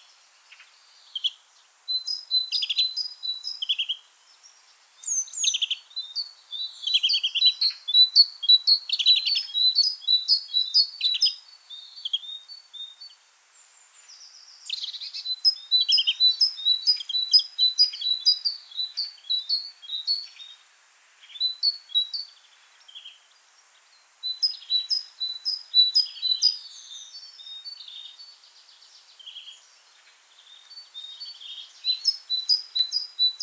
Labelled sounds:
Great Tit (Parus major)